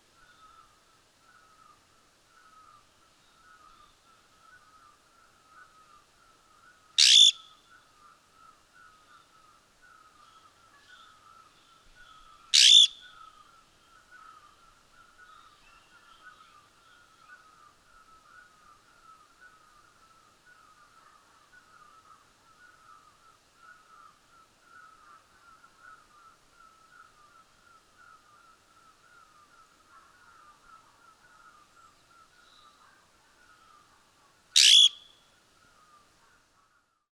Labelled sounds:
Slaty-headed Parakeet (Psittacula himalayana)
- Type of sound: call